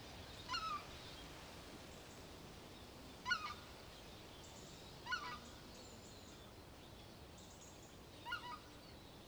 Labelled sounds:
Greater White-fronted Goose (Anser albifrons)
- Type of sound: flight call
- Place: Westbroek, De Bilt, Utrecht, Netherlands
- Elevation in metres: 0
- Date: 2023-10-23 16:14